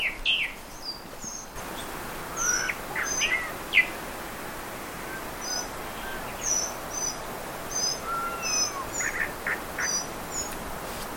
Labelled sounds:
Long-tailed Mockingbird (Mimus longicaudatus)
- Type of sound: song
- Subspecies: maranonicus
- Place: Hacienda Limon, Cajamarca Region, Peru
- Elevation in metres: 2000
- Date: 2014-05-16 10:30